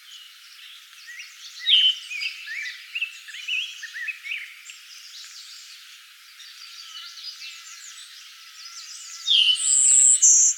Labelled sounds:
Golden-winged Warbler (Vermivora chrysoptera)
- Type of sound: song